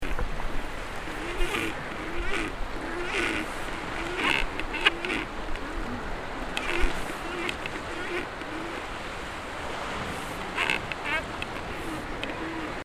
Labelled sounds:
European Shag (Gulosus aristotelis)
- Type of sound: call
- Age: adult
- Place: Mainland (near Virkie), Shetland Islands, Scotland, United Kingdom
- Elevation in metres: 50
- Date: 2021-06-19 05:00
- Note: Calls from adults with small young in the nest